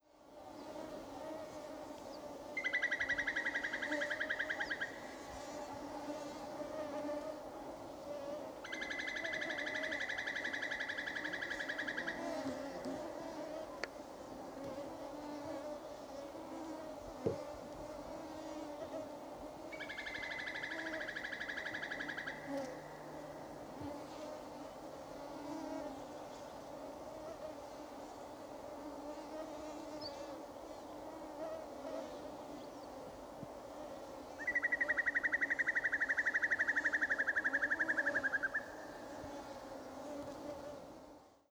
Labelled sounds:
Eurasian Whimbrel (Numenius phaeopus)
- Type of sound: alarm call
- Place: Lappängesmyran, Vindeln Municipality, Västerbottens län, Sweden
- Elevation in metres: 220
- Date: 2019-06-04 21:00
- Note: Alarming for a red fox. Mosquitoes abounded this calm evening